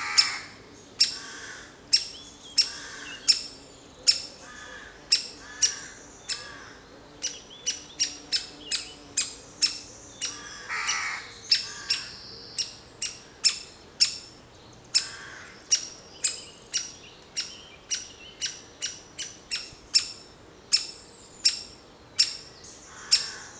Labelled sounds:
Great Spotted Woodpecker (Dendrocopos major)